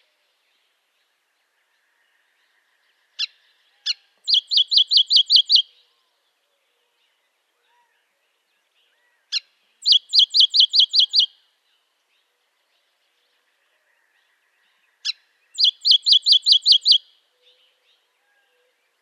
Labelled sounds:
Canyon Towhee (Melozone fusca)